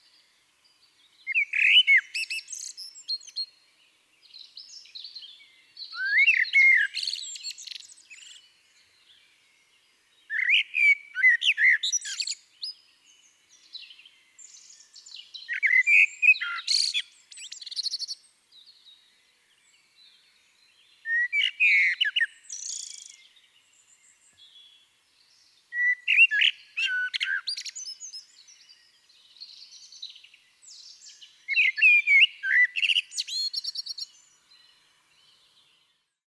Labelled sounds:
Common Blackbird (Turdus merula)
- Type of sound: song